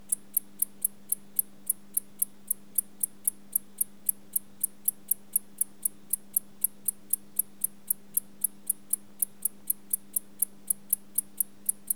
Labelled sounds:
Decticus albifrons
- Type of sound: calling song
- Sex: male
- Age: adult
- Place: Herault ?, Umg. Montpellier, France
- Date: 1981-09-30
- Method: studio recording
- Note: Filename: deal8105_250.wav; light: position-detection lamp; tape no.: R81-6; singt in 10*10*10cm Plastikkaefig, oben offen; Mikroentfernung 13 cm senkrecht oberhalb